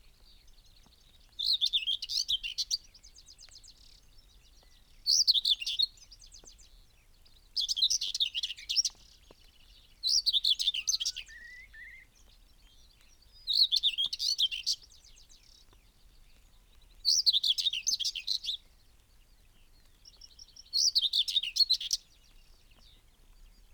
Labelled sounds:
Common Whitethroat (Curruca communis)
- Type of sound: song